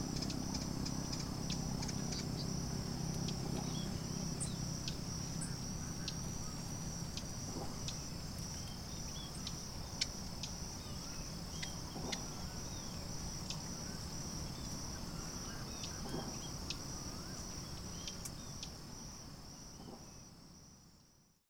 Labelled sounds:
Baikal Bush Warbler (Locustella davidi)